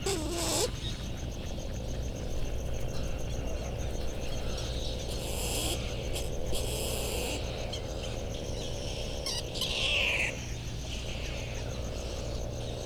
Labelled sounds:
Bonin Petrel (Pterodroma hypoleuca)